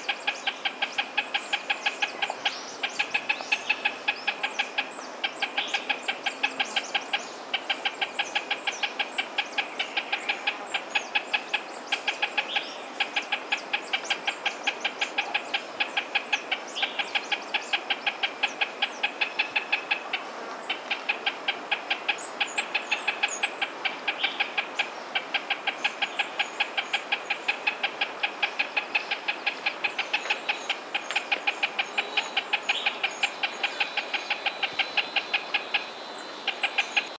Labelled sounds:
Pinto's Spinetail (Synallaxis infuscata)
- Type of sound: aggressive call